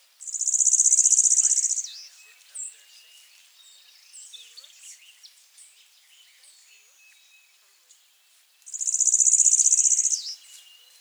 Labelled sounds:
Blue-winged Warbler (Vermivora cyanoptera)
- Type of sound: song
- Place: Roaring River (near Cassville), Barry County, Missouri, United States
- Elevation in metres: 420
- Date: 2015-04-18 09:21
- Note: The bird singing this atypical song appeared to a phenotypically normal adult male